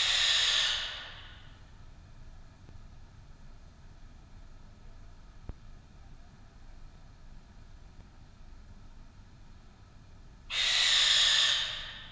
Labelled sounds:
Western Barn Owl (Tyto alba)
- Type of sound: call